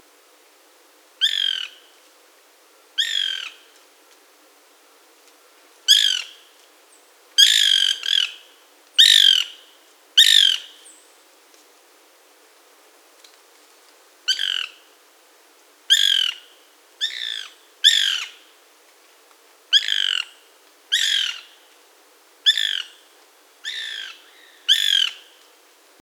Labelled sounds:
White Woodpecker (Melanerpes candidus)
- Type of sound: song
- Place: Near Faz Araçatuba, Lambari D'Oeste, Mato Grosso, Brazil
- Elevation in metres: 220
- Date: 2013-06-22 10:00